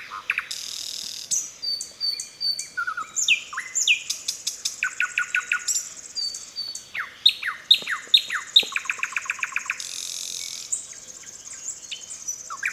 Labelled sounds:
Thrush Nightingale (Luscinia luscinia)
- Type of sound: song